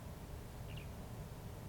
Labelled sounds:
Eurasian Skylark (Alauda arvensis)
- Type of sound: flight call, nocturnal flight call
- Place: Châlons-en-Champagne, Marne, Grand Est, France
- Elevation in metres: 90
- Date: 2018-11-15 03:00